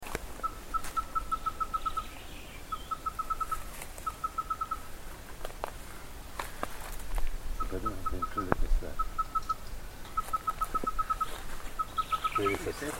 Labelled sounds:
Green Tinkerbird (Pogoniulus simplex)
- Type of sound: call
- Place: Massinga, Inhambane, Mozambique
- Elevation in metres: 110
- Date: 2016-01-19 13:00